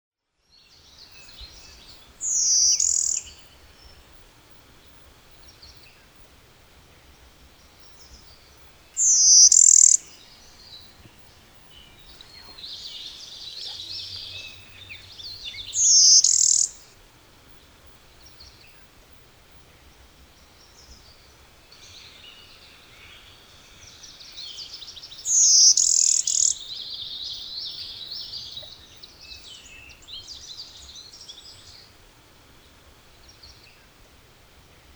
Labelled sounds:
Blue-winged Warbler (Vermivora cyanoptera)
- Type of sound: song
- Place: Bellamy River Preserve, Strafford Co., New Hampshire, United States
- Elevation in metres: 6
- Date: 2010-05-20 7:20